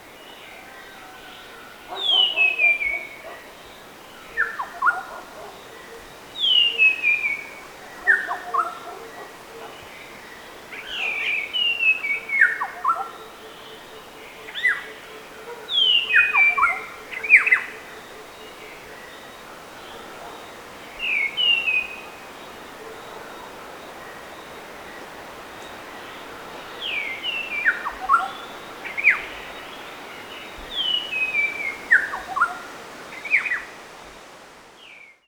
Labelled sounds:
Spotted Ground Thrush (Geokichla guttata)
- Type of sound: song